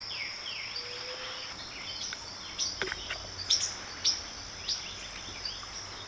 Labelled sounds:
Silver-beaked Tanager (Ramphocelus carbo)
- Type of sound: call
- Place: La Soledad Tunnel, 20 km NW Barinitas, Barinas, Venezuela
- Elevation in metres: 1600
- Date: 2011-03-02 06:30